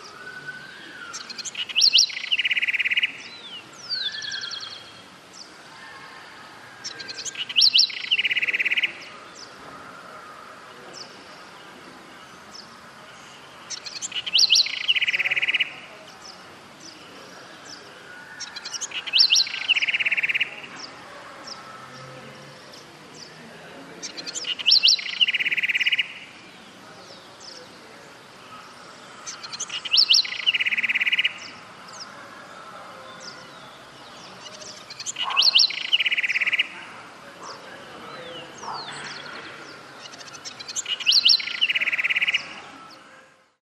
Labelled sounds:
House Wren (Troglodytes aedon)
- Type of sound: song